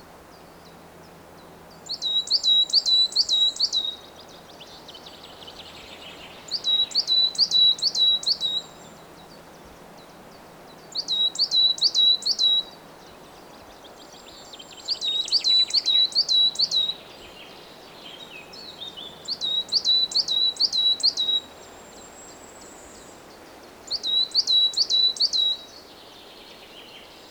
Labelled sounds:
Coal Tit (Periparus ater)
- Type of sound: song